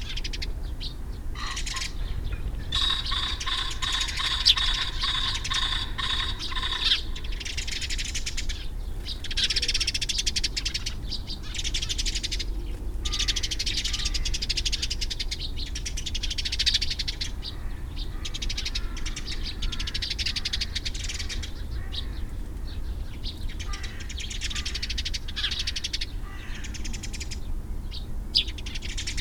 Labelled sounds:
Eurasian Tree Sparrow (Passer montanus)
- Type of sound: call